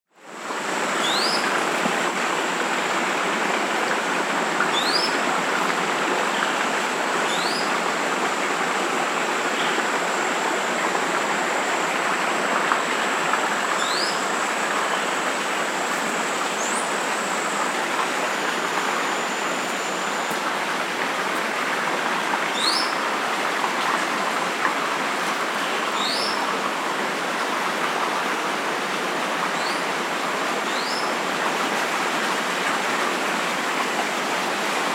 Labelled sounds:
Crimson-collared Tanager (Ramphocelus sanguinolentus)
- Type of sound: call
- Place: San Juan Bautista Valle Nacional, Oaxaca, Mexico
- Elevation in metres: 420
- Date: 2017-12-20 14:30
- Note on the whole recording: Natural calls by a pair as they moved through midstory of second growth along creek